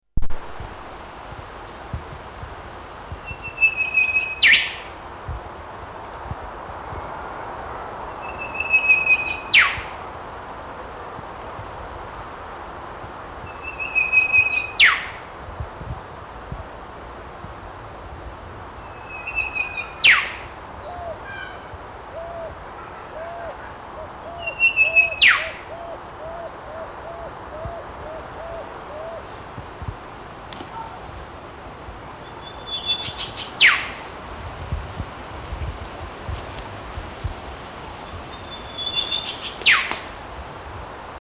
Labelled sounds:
Tongan Whistler (Pachycephala jacquinoti)
- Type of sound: song
- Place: 'Onetale Beach', Longomapu Village, Vava'u Island, Tonga
- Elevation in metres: 5
- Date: 2010-09-11
- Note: Male - response to playback